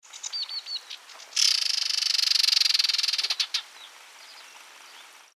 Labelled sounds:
Barred Warbler (Curruca nisoria)
- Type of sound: call
- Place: Gmina Goniądz, Mońki County, Podlaskie Voivodeship, Poland
- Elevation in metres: 110
- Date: 2019-05-19
- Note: rattle song/call type